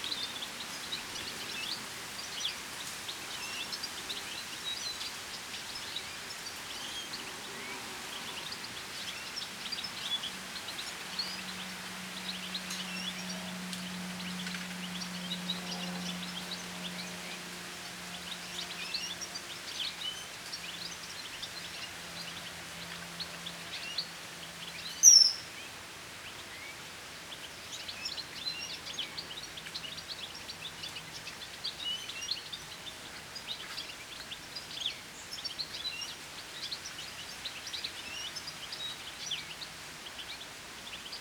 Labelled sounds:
European Goldfinch (Carduelis carduelis)